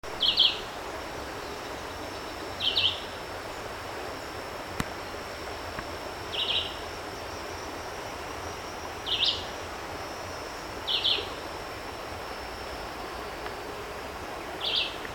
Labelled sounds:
Chivi Vireo (Vireo chivi)
- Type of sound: song
- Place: nova lima, brasil, Brazil
- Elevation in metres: 795
- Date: 2010-10-02 11:12